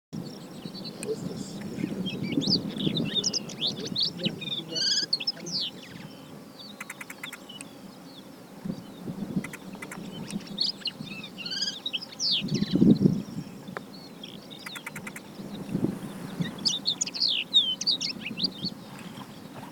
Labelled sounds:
Thekla's Lark (Galerida theklae)
- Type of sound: song
- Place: Vale Santo, Sagres, Vila do Bispo, Faro, Portugal
- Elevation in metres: 80
- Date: 2019-04-02 16:22
- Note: habitat of Eurasian stone-curlew (voice not included). Background noise: Shutter from a camera